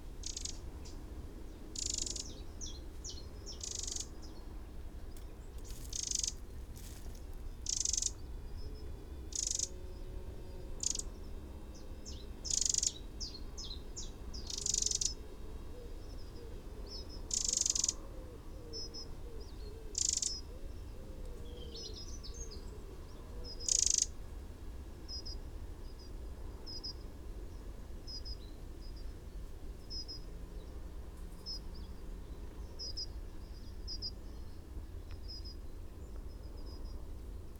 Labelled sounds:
Eurasian Wren (Troglodytes troglodytes)
- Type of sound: call